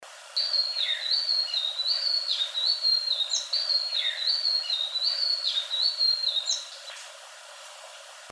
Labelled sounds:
Tropical Gnatcatcher (Polioptila plumbea)
- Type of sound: song
- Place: Ilha de Sto Antoninho, rio Tocantins, Itupiranga, Pará, Brazil
- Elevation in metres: 90
- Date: 2014-08-22 09:00